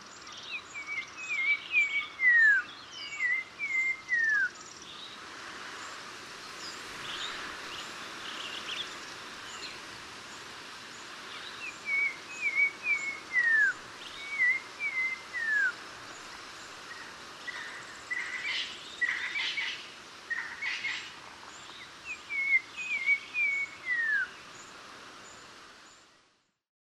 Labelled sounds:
Black-crowned Tchagra (Tchagra senegalus)
- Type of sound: song